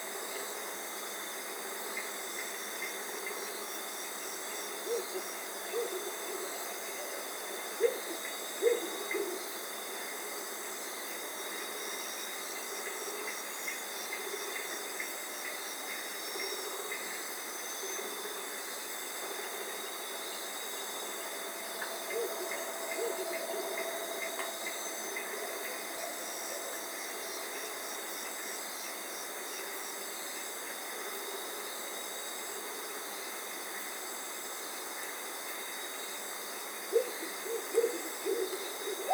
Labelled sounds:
African Wood Owl (Strix woodfordii)